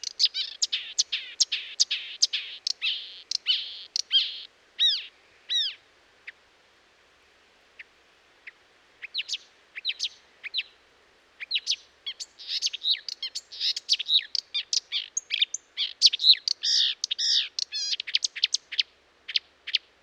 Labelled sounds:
Marsh Warbler (Acrocephalus palustris)
- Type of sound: song